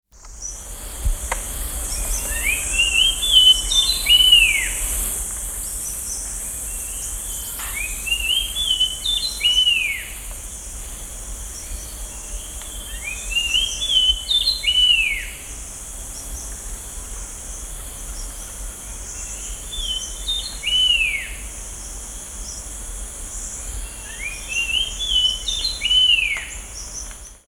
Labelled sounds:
Yellow-wattled Bulbul (Poliolophus urostictus)
- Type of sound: song
- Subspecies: philippensis
- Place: PICOP, Bislig, Mindanao, Philippines
- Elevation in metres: 50
- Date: 1998-03-14